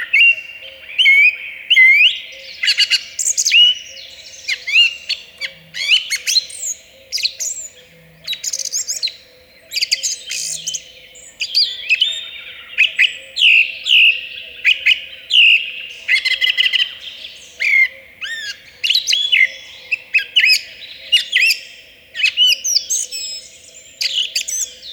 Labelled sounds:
Song Thrush (Turdus philomelos)
- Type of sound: song